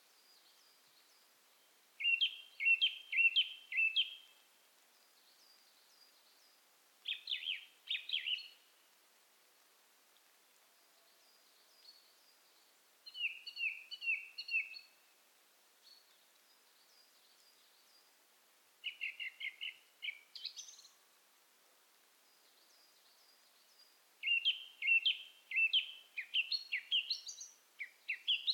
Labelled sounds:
Song Thrush (Turdus philomelos)
- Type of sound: song